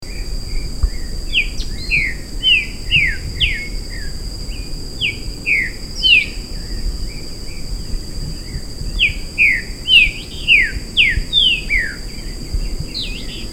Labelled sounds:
Green-winged Saltator (Saltator similis)
- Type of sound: song
- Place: Três Lagoas, Mato Grosso do Sul, Brazil
- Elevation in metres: 320
- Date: 2012-11-28 06:30
- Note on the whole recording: Casa da Floresta - FNJV 29694